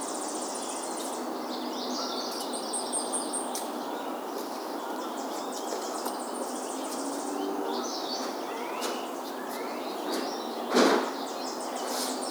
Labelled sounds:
Blackpoll Warbler (Setophaga striata)